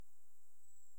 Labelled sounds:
Dark Bush-cricket (Pholidoptera griseoaptera)
- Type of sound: calling song
- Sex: male
- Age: adult
- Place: Vaals, Vijlen, Groenenweg, Netherlands
- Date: 2017-09-17 07:00